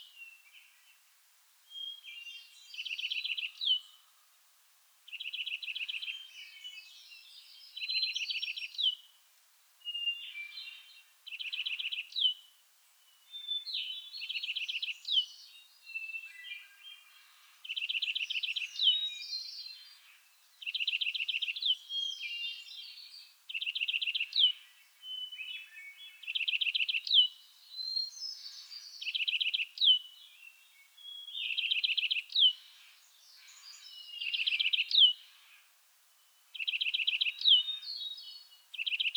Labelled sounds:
Olive Warbler (Peucedramus taeniatus)
- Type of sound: dawn song